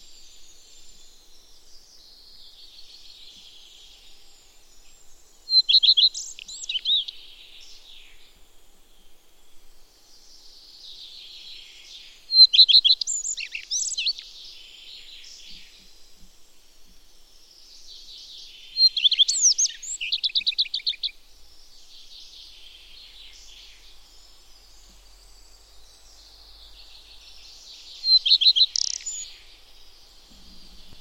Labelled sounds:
Common Redstart (Phoenicurus phoenicurus)
- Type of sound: song